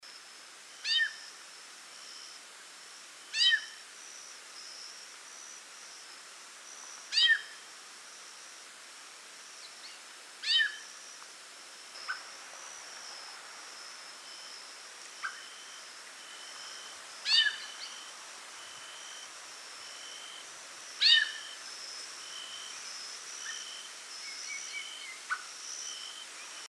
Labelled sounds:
Creamy-bellied Thrush (Turdus amaurochalinus)
- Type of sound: call
- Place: Tunal, Comarapa, Santa Cruz, Bolivia
- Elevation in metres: 1720
- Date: 2021-02-20 19:00
- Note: DCB 824-17